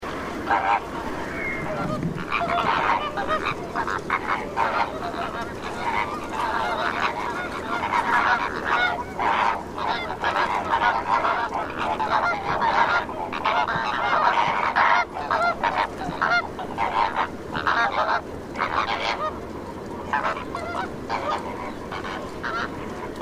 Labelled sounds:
Greater Flamingo (Phoenicopterus roseus)
- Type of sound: call
- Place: La Tancada, Delta de l'Ebre, Catalunya, Spain
- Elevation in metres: 20
- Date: 2012-03-31 20:30
- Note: voices of a group in flight